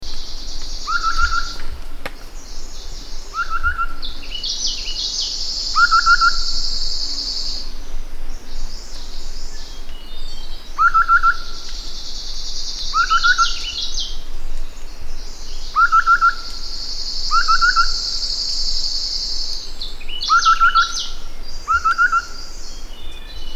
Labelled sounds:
Streak-breasted Scimitar Babbler (Pomatorhinus ruficollis)
- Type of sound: song
- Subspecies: styani
- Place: Foping Nature Reserve, Qinling Mountains, Shaanxi, China
- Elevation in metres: 1550
- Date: 2012-05-20 10:50